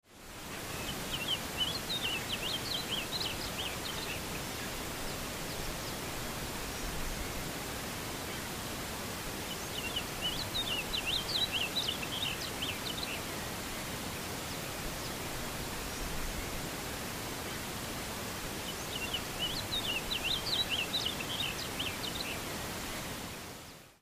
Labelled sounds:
Grey-crowned Yellowthroat (Geothlypis poliocephala)
- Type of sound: song
- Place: Lamanai Outpost Lodge, Belize
- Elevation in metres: 20
- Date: 2011-03-29
- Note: Savannah portion of the property